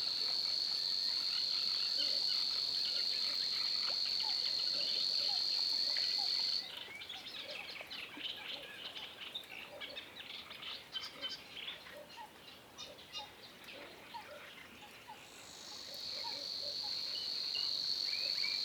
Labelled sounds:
Savi's Warbler (Locustella luscinioides)
- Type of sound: song